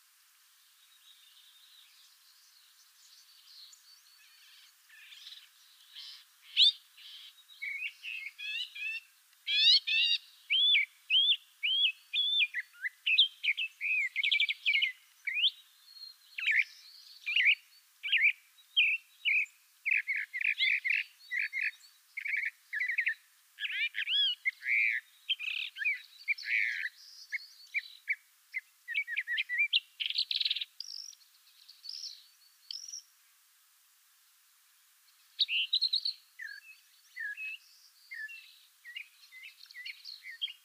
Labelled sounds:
Northern Mockingbird (Mimus polyglottos)
- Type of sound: song